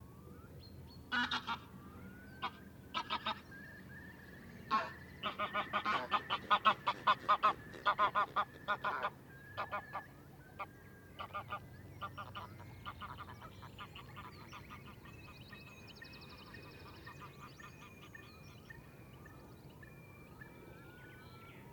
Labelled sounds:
Greylag Goose (Anser anser)
- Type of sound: flight call
- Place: Northumberland, United Kingdom
- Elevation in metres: 340
- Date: 2016-04-15 08:00
- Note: pair over moorland